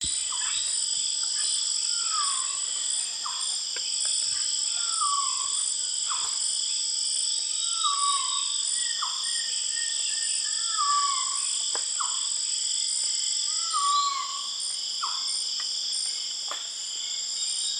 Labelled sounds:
Pavonine Quetzal (Pharomachrus pavoninus)
- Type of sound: song
- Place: Rio Tupana, AM, Brazil
- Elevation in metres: 20
- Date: 2018-05-03 07:30